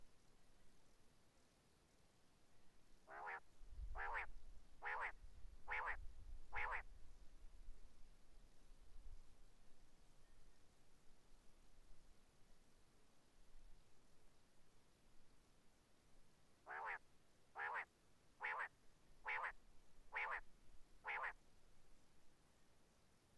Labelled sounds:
Common Quail (Coturnix coturnix)
- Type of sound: call
- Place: Pallars Jussà (near La Torre de Cabdella), Lleida, Catalunya, Spain
- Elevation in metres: 1500
- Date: 2020-07-23 09:00